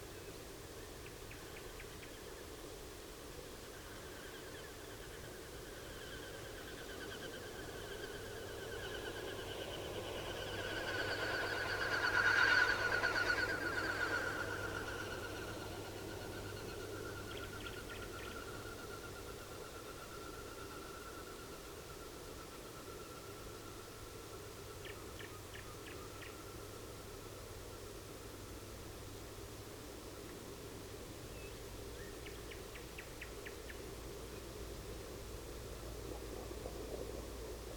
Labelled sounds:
Common Goldeneye (Bucephala clangula)
- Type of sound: flight call, nocturnal flight call
- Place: Tjele, Viborg Municipality, Central Denmark Region, Denmark
- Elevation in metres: 10
- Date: 2022-06-11 01:00
- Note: Not common and not breeding bird